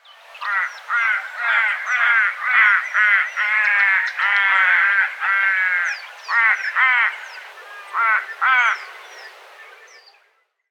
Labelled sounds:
Little Crow (Corvus bennetti)
- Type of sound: call
- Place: Bowra Station, near Cunnamulla, Queensland, Australia
- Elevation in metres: 200
- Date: 2015-10-15 09:30